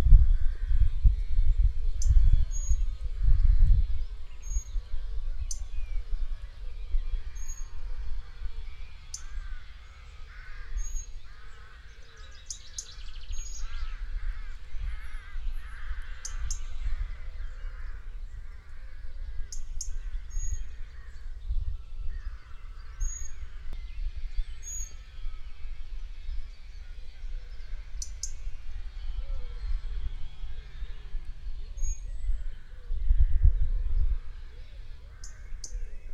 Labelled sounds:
European Robin (Erithacus rubecula)